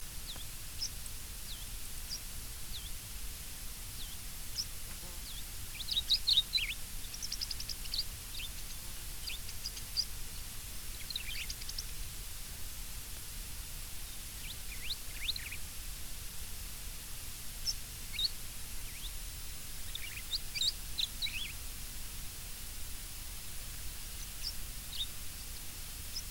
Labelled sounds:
Tawny-headed Swallow (Alopochelidon fucata)
- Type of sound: song
- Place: Serra da Canastra, Minas Gerais, Brazil
- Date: 2004-08-03 07:00
- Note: ID certainty 100%. (Archiv. tape 329 side B track 29 seq. A)